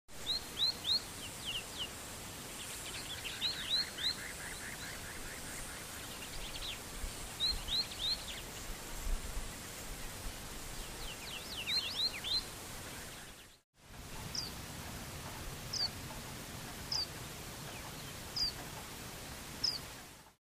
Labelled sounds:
Verdin (Auriparus flaviceps)
- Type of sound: call, song
- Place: Big Bend NP, along US 385, Brewster Co. TX, United States
- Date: 2010-07-15